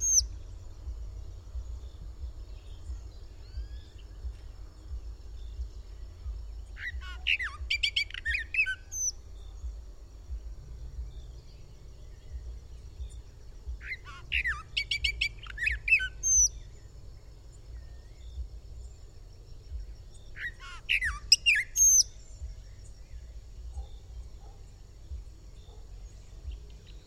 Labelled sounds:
Blue Mockingbird (Melanotis caerulescens)
- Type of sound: song